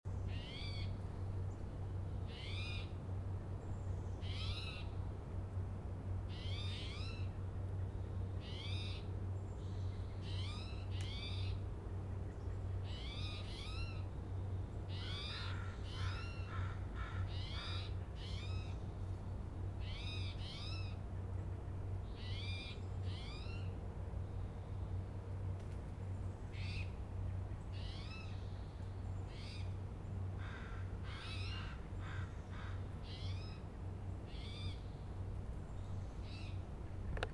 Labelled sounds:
Spotted Towhee (Pipilo maculatus)
- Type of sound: call
- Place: Eastbound Dollarton Hwy @ 2600 Block (near North Vancouver), Greater Vancouver, British Columbia, Canada
- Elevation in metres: 0
- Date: 2020-06-18 16:00
- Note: Spotted Towhee Call